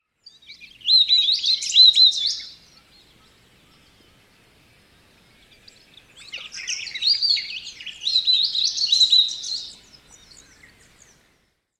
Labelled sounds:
Weebill (Smicrornis brevirostris)
- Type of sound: song
- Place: Bowra Station, near Cunnamulla, Queensland, Australia
- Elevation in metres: 200
- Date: 2015-10-15 09:30